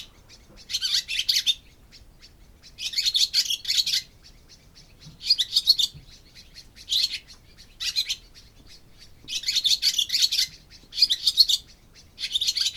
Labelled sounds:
Barn Swallow (Hirundo rustica)
- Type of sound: call